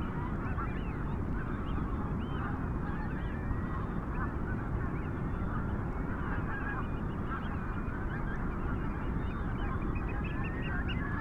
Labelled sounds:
Pink-footed Goose (Anser brachyrhynchus)